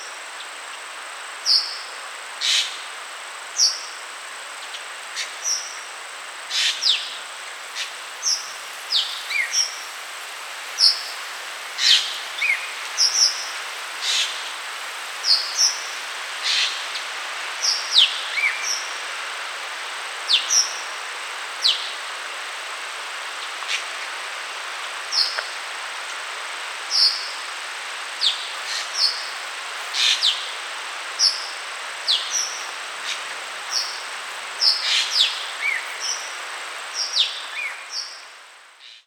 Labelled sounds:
Hair-crested Drongo (Dicrurus hottentottus)
- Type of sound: song